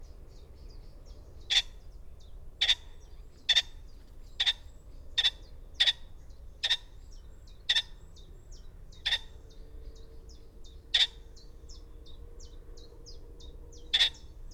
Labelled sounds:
Common Pheasant (Phasianus colchicus)
- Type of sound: call
- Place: Borough of Harrogate (near Brearton), North Yorkshire, England, United Kingdom
- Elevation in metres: 80
- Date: 2016-09-15 06:54